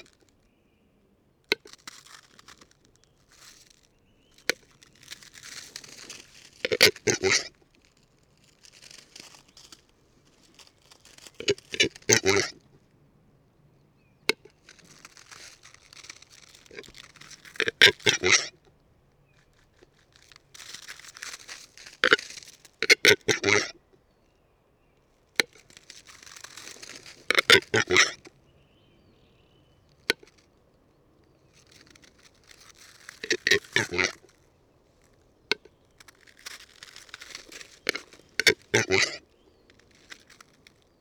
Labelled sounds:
Western Capercaillie (Tetrao urogallus)
- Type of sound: song